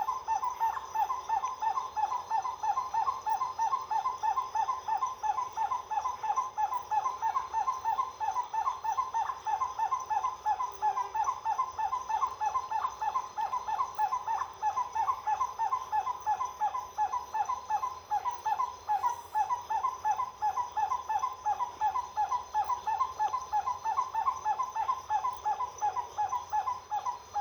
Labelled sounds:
Spot-winged Wood Quail (Odontophorus capueira)